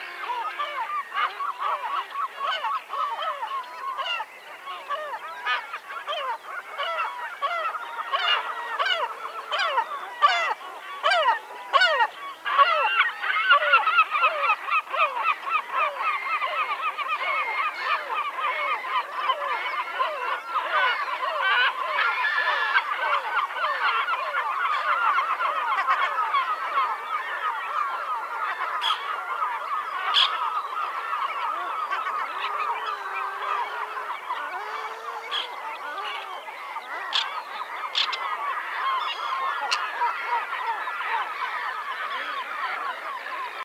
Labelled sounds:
Vega Gull (Larus vegae)
- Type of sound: call